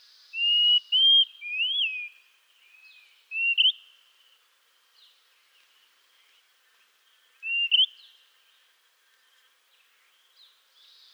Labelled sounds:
Greater Pewee (Contopus pertinax)
- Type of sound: song